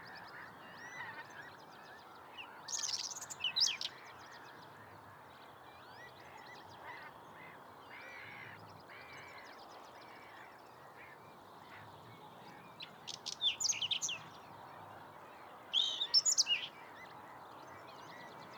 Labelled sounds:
Whinchat (Saxicola rubetra)
- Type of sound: song